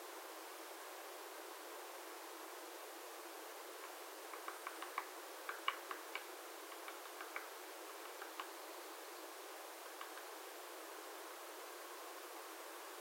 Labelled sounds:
Great Spotted Woodpecker (Dendrocopos major)
- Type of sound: drumming